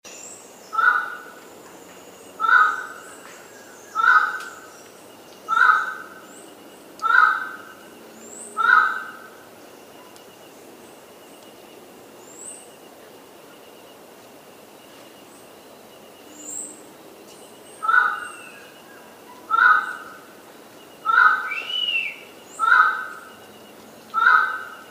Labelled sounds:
Highland Tinamou (Nothocercus bonapartei)
- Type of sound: song
- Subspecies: bonapartei
- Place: Henri Pittier NP, Aragua, Venezuela
- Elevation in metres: 1100
- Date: 2009-02-27